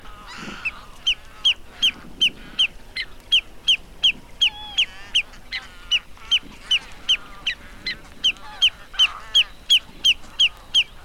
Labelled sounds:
Lesser Yellowlegs (Tringa flavipes)
- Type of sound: call
- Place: Chichiriviche area, Falcon, Venezuela
- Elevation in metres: 0
- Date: 2000-08-07 16:00